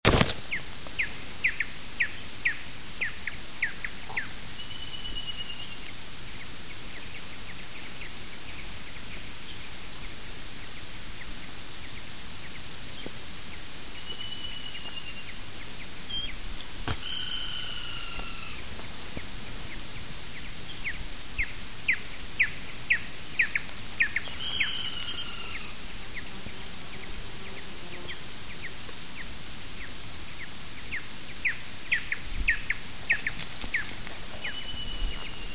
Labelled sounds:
Common Bush Tanager (Chlorospingus flavopectus)
- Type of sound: song
- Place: Lepipuerto, Serrania de los Yariguies, Colombia
- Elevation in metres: 2900